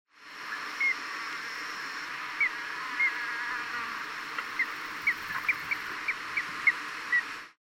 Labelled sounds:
Blue-breasted Bee-eater (Merops variegatus)
- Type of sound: call
- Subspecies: bangweoloensis
- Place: North of Kawambwa, Luapula province, Zambia
- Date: 2016-09-17 11:30